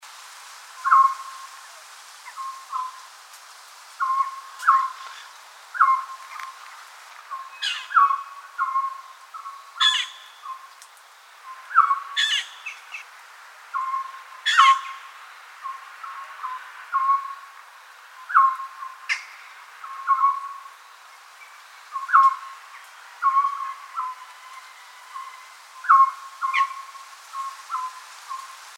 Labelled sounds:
Cyprus Scops Owl (Otus cyprius)
- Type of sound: song
- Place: Episkopi, Paphos, Cyprus
- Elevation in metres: 140
- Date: 2022-04-21 20:00